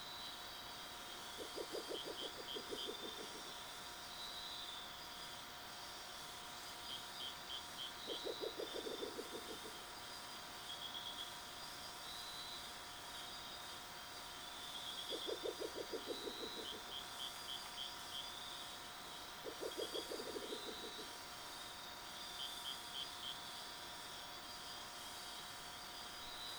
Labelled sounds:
Spectacled Owl (Pulsatrix perspicillata)
- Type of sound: song